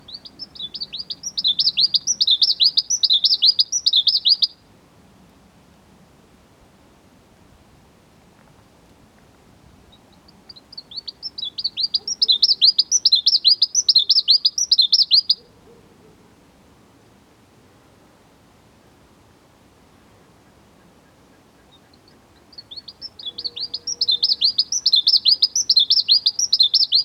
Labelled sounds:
Victorin's Warbler (Cryptillas victorini)
- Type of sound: song
- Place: Helderberg Nature Reserve, Somerset West, Western Cape, South Africa
- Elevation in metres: 280
- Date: 2018-10-07 11:30
- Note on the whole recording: A concealed bird singing from dense fynbos at the base of a south-facing cliff. Recorded from a few meters away, a distance at which the song is almost painfully loud